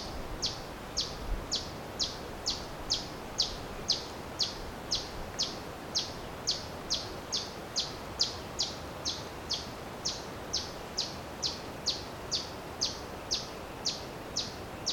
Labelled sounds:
Common Bush Tanager (Chlorospingus flavopectus)